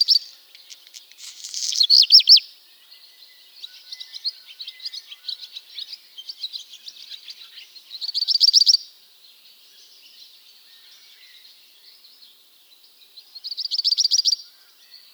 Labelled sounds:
Black Redstart (Phoenicurus ochruros)
- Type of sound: song